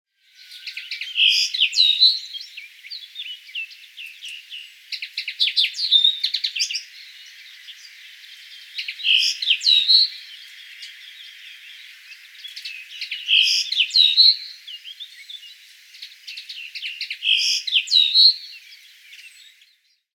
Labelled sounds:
Common Linnet (Linaria cannabina)
- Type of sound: song
- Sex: male
- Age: adult
- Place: Gmina Cyców, łęczyński, Lubelskie, Poland
- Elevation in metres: 170
- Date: 2021-05-15 04:00